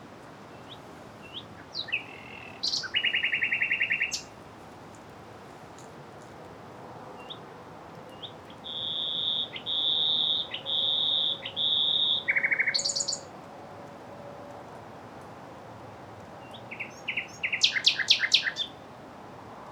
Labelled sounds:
Common Nightingale (Luscinia megarhynchos)
- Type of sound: song